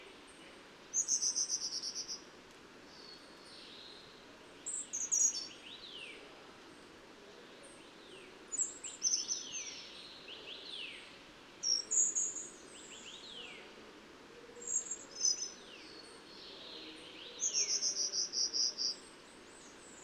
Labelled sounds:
Snowy-browed Flycatcher (Ficedula hyperythra)
- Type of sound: call, song
- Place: Lalashan, Taiwan
- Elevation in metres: 1600
- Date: 2021-04-07 10:30
- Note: Probably the call of Snowy-browed Flycatcher, but uncertain